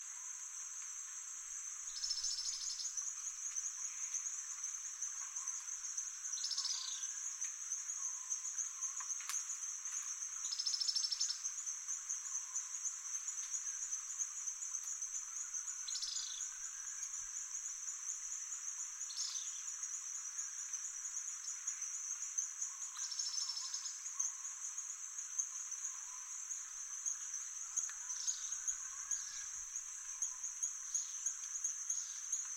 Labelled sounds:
Blue-crowned Manakin (Lepidothrix coronata)
- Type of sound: call
- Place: Limbo Plot, Pipeline Road, Panama
- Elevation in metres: 140
- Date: 2014-09-18 08:00
- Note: Rattle call from male bird. Recored in old-growth forest